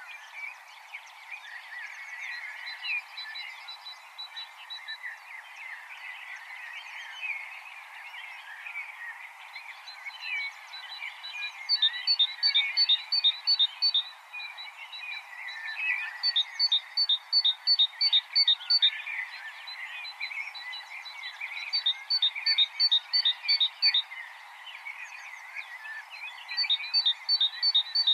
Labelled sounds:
Great Tit (Parus major)
- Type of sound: song